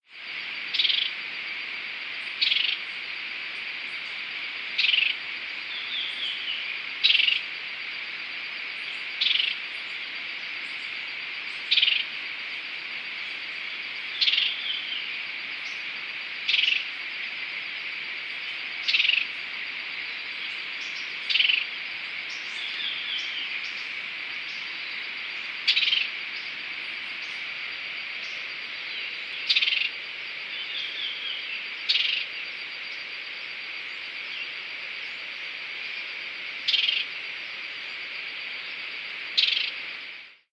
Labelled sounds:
Cabanis's Spinetail (Synallaxis cabanisi)
- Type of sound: ID certainty 100%. (Archiv. tape 537 side A track 67 seq. A)